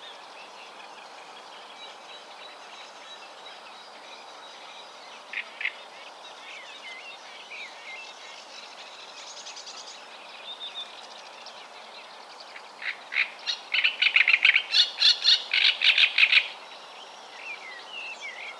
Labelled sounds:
Great Reed Warbler (Acrocephalus arundinaceus)
- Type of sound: song